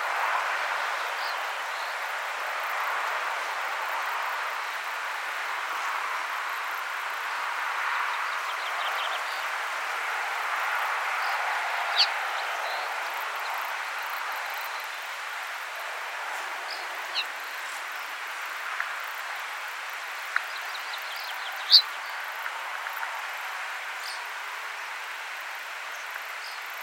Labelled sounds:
New Zealand Pipit (Anthus novaeseelandiae)
- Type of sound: call